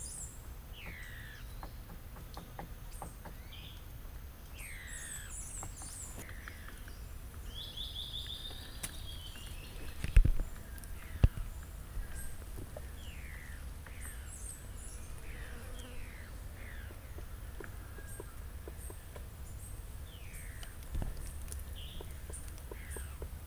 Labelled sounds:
Grey-headed Tanager (Eucometis penicillata)
- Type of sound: call